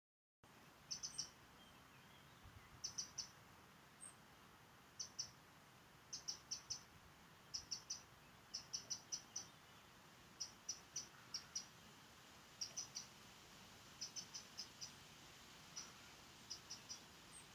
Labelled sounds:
Eurasian Wren (Troglodytes troglodytes)
- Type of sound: alarm call
- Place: Castel Focognano (near Rassina), Provincia di Arezzo, Toscana, Italy
- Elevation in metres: 300
- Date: 2020-05-27 16:00